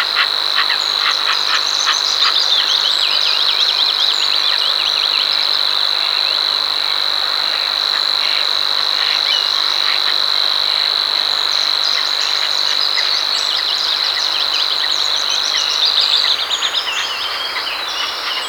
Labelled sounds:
Savi's Warbler (Locustella luscinioides)
- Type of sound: song